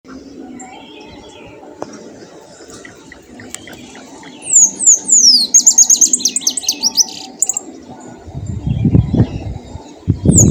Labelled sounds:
Shiny Cowbird (Molothrus bonariensis)
- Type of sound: aberrant, song
- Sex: male
- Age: adult
- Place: Taratara, Venezuela
- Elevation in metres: 40
- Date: 2021-02-21 08:00